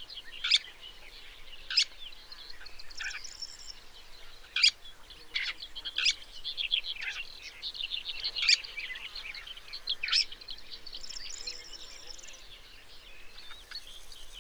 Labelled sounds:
Lesser Grey Shrike (Lanius minor)